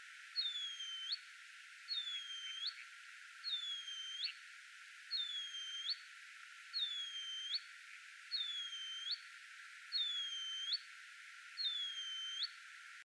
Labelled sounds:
Band-winged Nightjar (Systellura longirostris)
- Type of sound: song